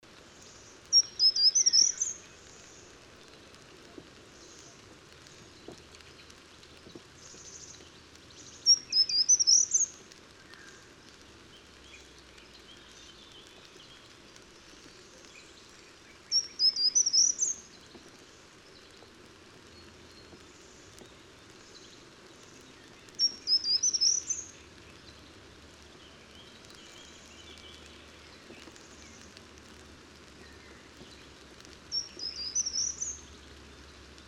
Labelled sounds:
Short-toed Treecreeper (Certhia brachydactyla)
- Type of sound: song
- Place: El Baix Llobregat (near Abrera), Barcelona, Catalunya, Spain
- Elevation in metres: 90
- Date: 2018-05-06 09:30
- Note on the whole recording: rainy weather